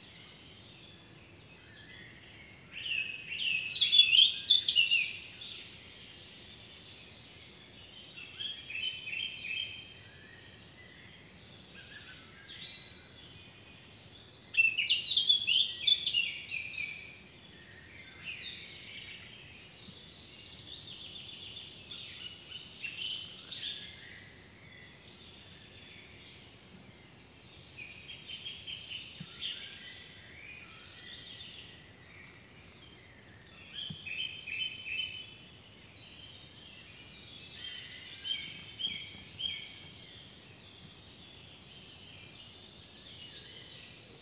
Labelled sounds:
Eurasian Blackcap (Sylvia atricapilla)
- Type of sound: song